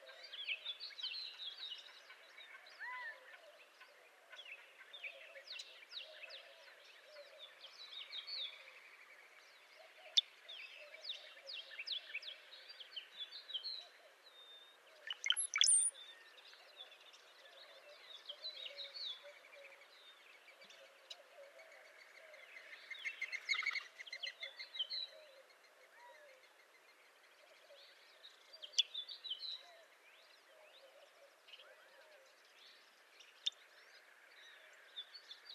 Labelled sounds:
Brown-headed Cowbird (Molothrus ater)